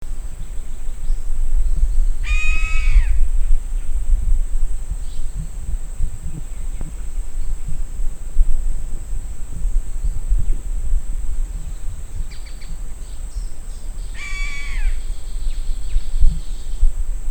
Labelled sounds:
Black Caracara (Daptrius ater)
- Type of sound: call
- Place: Ramal Seringal Cachoeira, Xapuri, Acre, Brazil
- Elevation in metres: 260
- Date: 2013-06-28 08:00